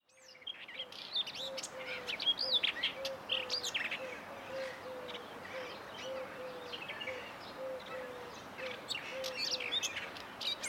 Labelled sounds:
Upcher's Warbler (Hippolais languida)
- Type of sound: song
- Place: Mushreef Palace Gardens, United Arab Emirates
- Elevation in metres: 10
- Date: 2019-05-07 08:00